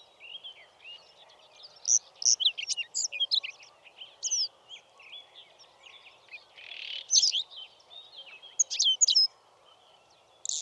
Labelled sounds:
Whinchat (Saxicola rubetra)
- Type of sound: song